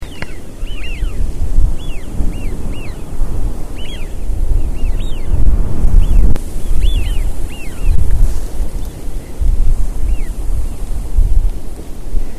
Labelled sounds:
Eurasian Wigeon (Mareca penelope)
- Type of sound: call
- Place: Near Siddlesham, Sussex, United Kingdom
- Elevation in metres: 1
- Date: 2012-02-01 16:00